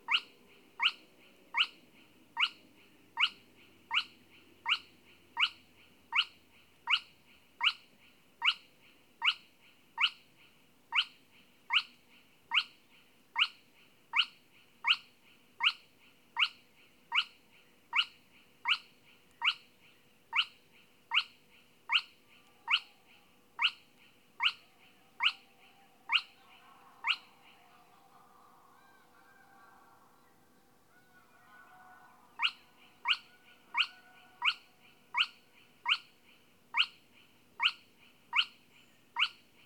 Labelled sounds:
Spotted Crake (Porzana porzana)
- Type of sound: song